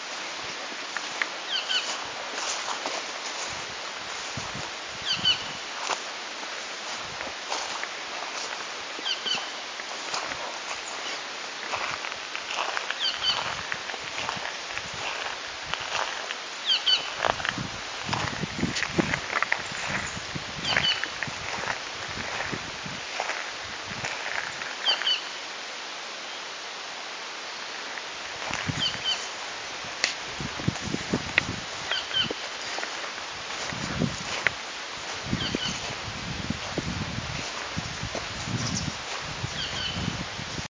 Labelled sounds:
Eurasian Golden Oriole (Oriolus oriolus)
- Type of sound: call